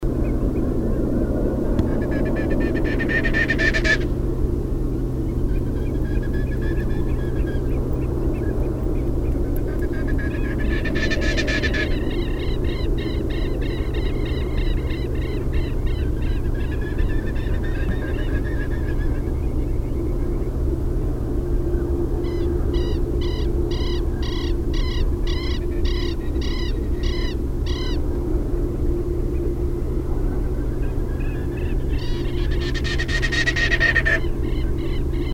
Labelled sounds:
Magellanic Snipe (Gallinago magellanica)
- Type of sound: winnowing
- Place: Estero Lampa, Chile
- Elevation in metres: 450
- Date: 2006-09-06
- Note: winnowing display of several males (5-10)